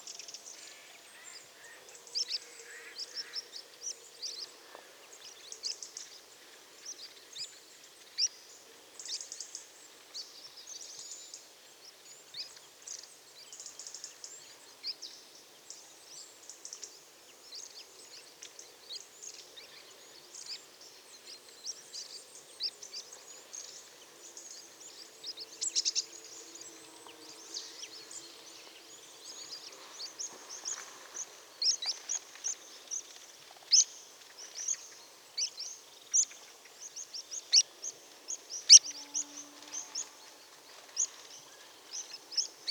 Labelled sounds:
Water Pipit (Anthus spinoletta)
- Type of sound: flight call